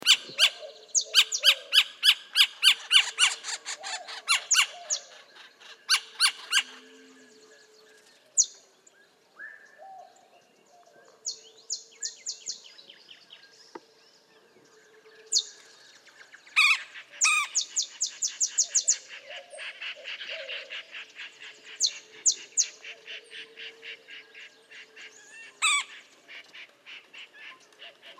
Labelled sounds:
Gila Woodpecker (Melanerpes uropygialis)
- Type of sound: call
- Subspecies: uropygialis
- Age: adult
- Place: Arroyo Mentidero y Rio Cuchujaqui, Sonora, Mexico
- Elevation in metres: 200
- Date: 2019-07-28 06:52
- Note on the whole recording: intervals shortened at 0:29 and 0:40; interactions at start involving three birds having a get together on an hecho cactus; a.k.a. M. u. fuscescens